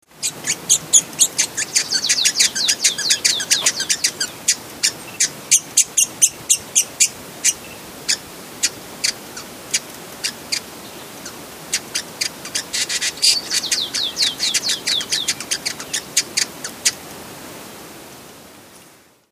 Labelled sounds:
Hooded Visorbearer (Augastes lumachella)
- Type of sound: song
- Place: Morro do Pai Inácio, Chapada Diamantina, Bahia, Brazil
- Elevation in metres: 1100
- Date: 2015-01-22 07:30